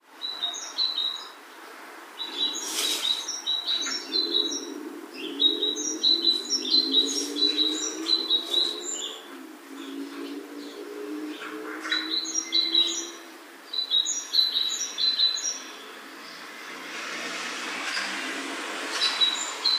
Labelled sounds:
Great Tit (Parus major)
- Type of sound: song
- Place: Villeurbanne, Rhône, Auvergne-Rhône-Alpes, France
- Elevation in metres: 180
- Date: 2016-10-07 16:00